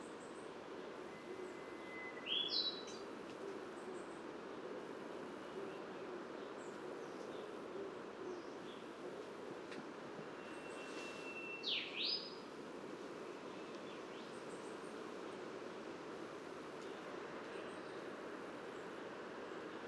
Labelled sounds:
Brown-flanked Bush Warbler (Horornis fortipes)
- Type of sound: song
- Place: Dongyin Jie-shou Memorial Hall, Taiwan
- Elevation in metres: 70
- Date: 2021-04-14 08:00